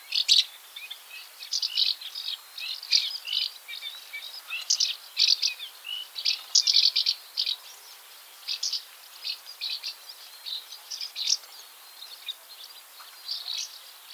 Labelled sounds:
Common House Martin (Delichon urbicum)
- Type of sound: call, flight call
- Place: Oberhauser Weiher, near Dettenschwang, near Landsberg, Oberbayern, Bayern, Germany
- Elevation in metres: 700
- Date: 2022-07-18 08:27
- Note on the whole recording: about 40 Common House Martins chase for insects over the water and gather in a big ash tree